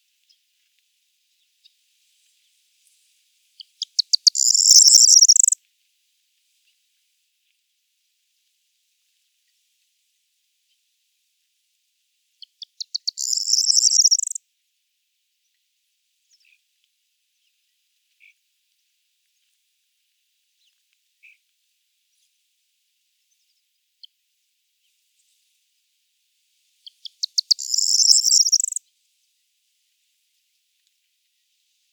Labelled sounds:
Corn Bunting (Emberiza calandra)
- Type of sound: song